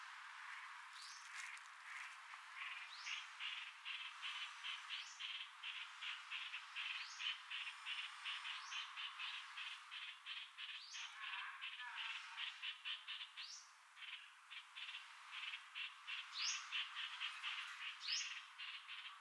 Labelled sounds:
Streak-eared Bulbul (Pycnonotus conradi)
- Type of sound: call
- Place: Tambon Ton Pao, Amphoe San Kamphaeng, Chang Wat Chiang Mai, Thailand
- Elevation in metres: 300
- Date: 2017-01-25 16:00